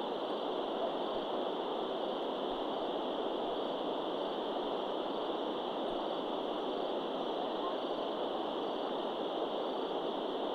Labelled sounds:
Usambara Eagle-Owl (Bubo vosseleri)
- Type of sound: song